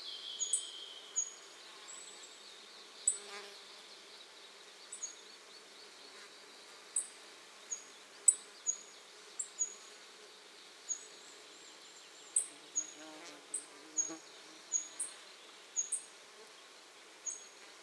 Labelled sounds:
Yellow-browed Bunting (Emberiza chrysophrys)